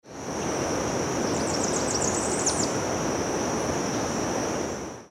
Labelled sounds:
Tropical Parula (Setophaga pitiayumi)
- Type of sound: song
- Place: Jujuy: PN Calilegua: Arroyo del Medio, Argentina
- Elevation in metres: 600
- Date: 2000-02-16 17:45
- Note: Tape ref. A 219